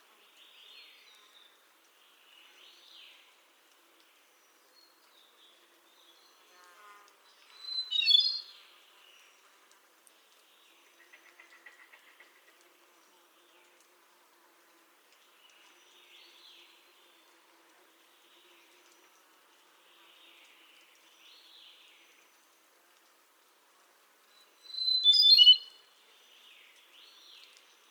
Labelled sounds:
White-tailed Robin (Myiomela leucura)
- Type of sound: song